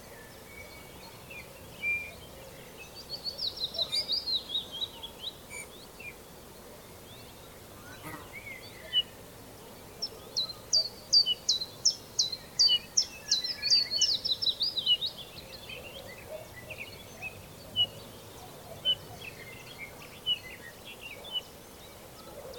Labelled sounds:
Eurasian Bullfinch (Pyrrhula pyrrhula)
- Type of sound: song